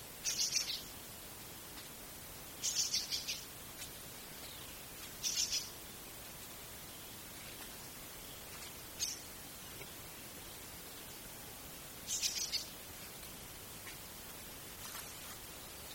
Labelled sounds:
Grey-breasted Spiderhunter (Arachnothera modesta)